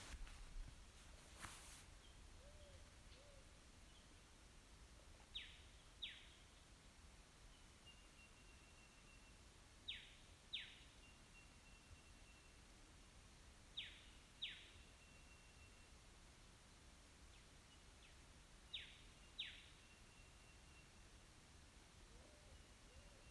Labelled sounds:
Eastern Yellow Robin (Eopsaltria australis)
- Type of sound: song
- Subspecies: chrysorrhos
- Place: Tabbimoble, Richmond Valley Council, New South Wales, Australia
- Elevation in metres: 30
- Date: 2019-08-30 18:00
- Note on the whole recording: Two individuals, foreground and background, with each consistently vocalising a different song. Sunset 17:31, civil twilight 17:54. Recorded at 18:04